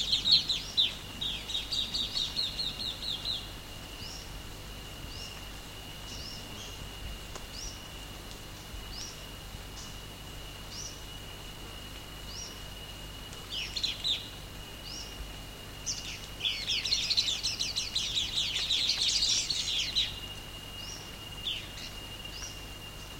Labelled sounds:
Three-striped Flycatcher (Conopias trivirgatus)